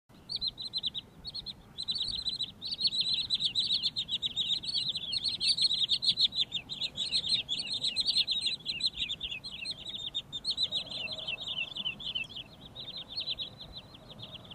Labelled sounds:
Wood Sandpiper (Tringa glareola)
- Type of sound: flight call
- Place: Brandenburg (near Storkow (Mark)), Brandenburg, Germany
- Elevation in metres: 30
- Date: 2017-04-26 08:45